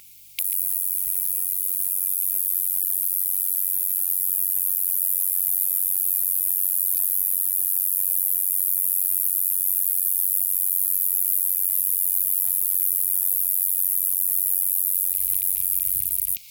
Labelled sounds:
Ambitious Meadow Bush-cricket (Roeseliana ambitiosa)
- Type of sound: calling song
- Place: Ahaia, environs of Kalavrita, Greece
- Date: 1986-07-05 12:00